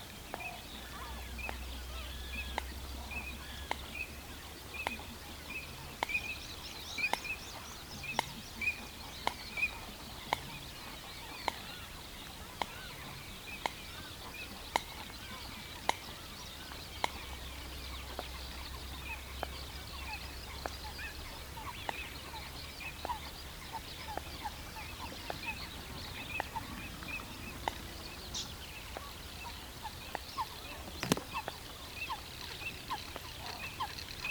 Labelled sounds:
Eurasian Teal (Anas crecca)